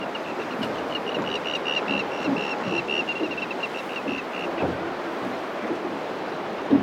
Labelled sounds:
Red-billed Tropicbird (Phaethon aethereus)
- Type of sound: call
- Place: Close to Isla San Pedro Martir, Mexico
- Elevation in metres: -180
- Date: 2014-02-04 12:00